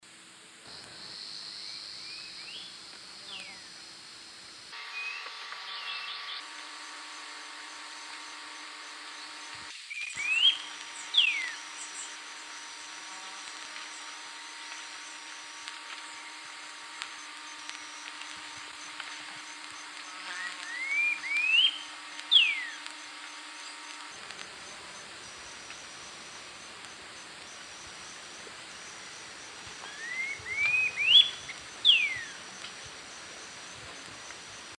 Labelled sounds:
Pale-bellied Mourner (Rhytipterna immunda)
- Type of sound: song
- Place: Rio Tapajós, Floresta Nacional do Jatuarana, Apuí, Amazonas, Brazil
- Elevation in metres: 139
- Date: 2008-03-10 7:20